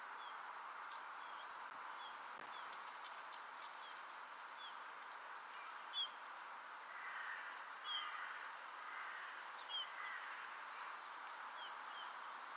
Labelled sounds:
Eurasian Bullfinch (Pyrrhula pyrrhula)
- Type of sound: flight call
- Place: Coulaines, Sarthe, Pays de la Loire, France
- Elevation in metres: 50
- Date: 2020-12-24 11:00